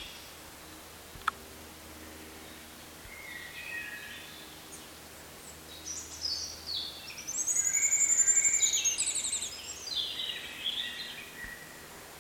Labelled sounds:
Common Firecrest (Regulus ignicapilla)